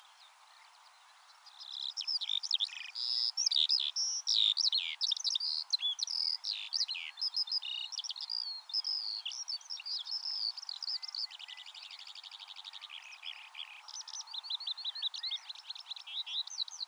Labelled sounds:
Eurasian Skylark (Alauda arvensis)
- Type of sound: song
- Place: Réserve du GONm (near Saint-Sylvain), Calvados, Normandy, France
- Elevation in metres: 60
- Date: 2024-04-12 09:34